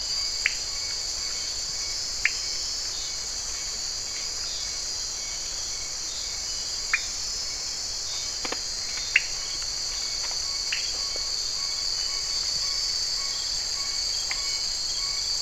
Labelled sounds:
Blackish Nightjar (Nyctipolus nigrescens)
- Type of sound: call
- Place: Carajás, Aguas Claras area, Pará, Brazil
- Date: 2005-01-20 17:45
- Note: ID certainty 100%. (Archiv. tape 357 side A track 6 seq. A)